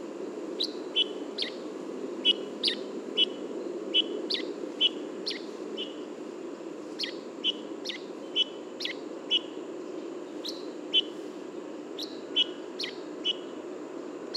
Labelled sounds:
Black Bulbul (Hypsipetes leucocephalus)